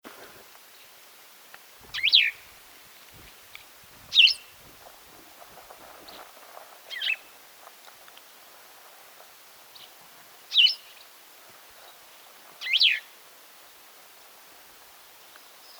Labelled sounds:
Plumbeous Vireo (Vireo plumbeus)
- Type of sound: song
- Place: Mormon Pass, Sheep Range, Clark County, Nevada, United States
- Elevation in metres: 2100
- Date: 2018-04-25 10:00